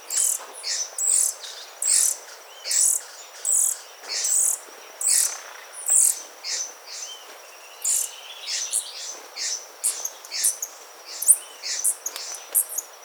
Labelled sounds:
Velvet-purple Coronet (Boissonneaua jardini)
- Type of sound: song
- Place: Amagusa Reserve Pichincha, Ecuador
- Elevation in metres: 1300
- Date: 2017-09-25 15:00